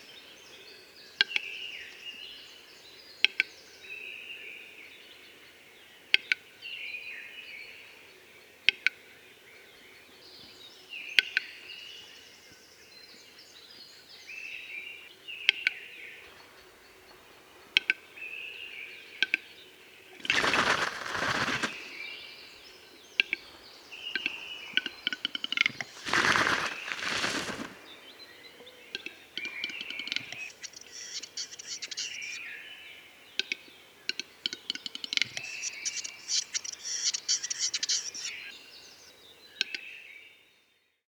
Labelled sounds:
Western Capercaillie (Tetrao urogallus)
- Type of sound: song